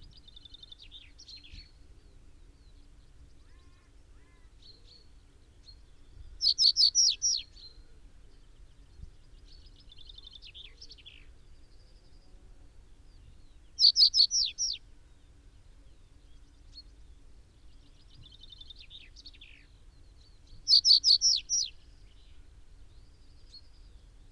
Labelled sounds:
Common Reed Bunting (Emberiza schoeniclus)
- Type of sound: song